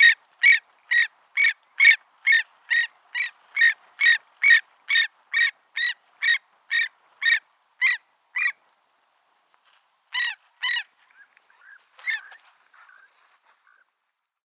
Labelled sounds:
Andean Gull (Chroicocephalus serranus)
- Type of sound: song